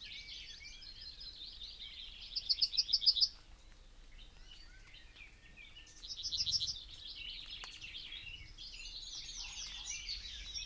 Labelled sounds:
Yellowhammer (Emberiza citrinella)
- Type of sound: song